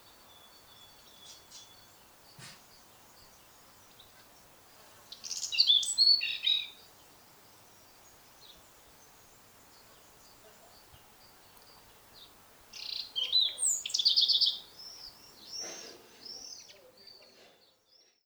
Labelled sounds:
Common Redstart (Phoenicurus phoenicurus)
- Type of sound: song